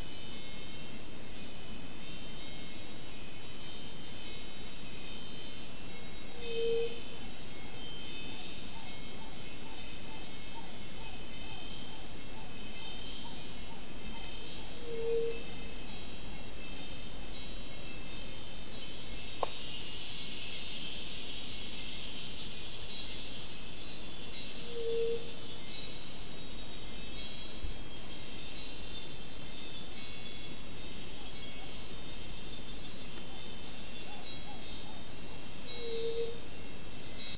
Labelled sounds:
White-tipped Dove (Leptotila verreauxi)
- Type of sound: song